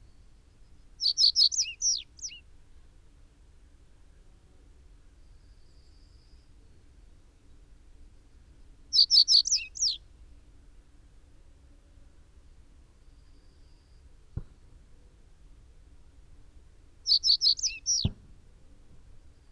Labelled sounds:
Common Reed Bunting (Emberiza schoeniclus)
- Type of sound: song